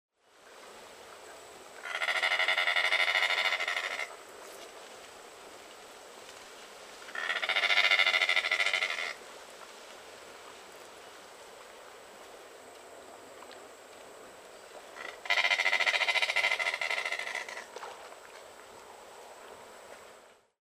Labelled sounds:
Anhinga (Anhinga anhinga)
- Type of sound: call
- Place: Anhinga Trail, Everglades National Park, Miami-Dade County, Florida, United States
- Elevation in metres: 0
- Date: 2014-05-25 18:44
- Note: random calls from bird on nesting island